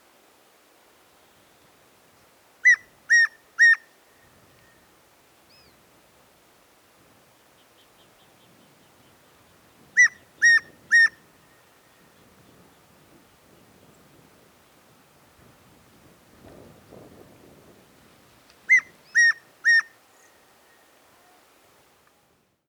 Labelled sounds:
Tawny Antpitta (Grallaria quitensis)
- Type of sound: song